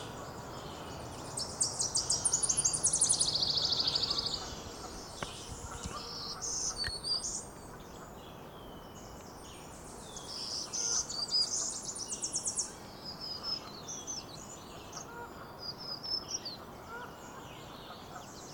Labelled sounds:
Black-throated Green Warbler (Setophaga virens)
- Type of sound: song